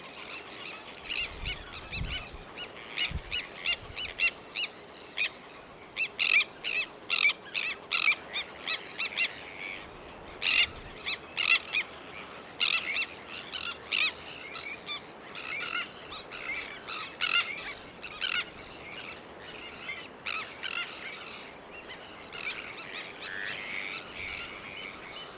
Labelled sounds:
Sandwich Tern (Thalasseus sandvicensis)
- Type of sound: call
- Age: adult
- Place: Arrondissement de Quimper (near Fouesnant), Finistere, Brittany, France
- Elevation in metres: 0
- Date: 2022-06-11 23:21